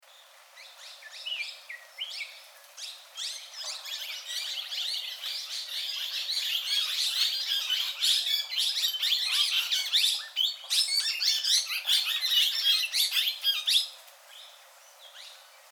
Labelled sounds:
Plum-headed Parakeet (Psittacula cyanocephala)
- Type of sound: call, song
- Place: Aldona, North Goa, Goa, India
- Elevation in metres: 0
- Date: 2012-04-17 17:13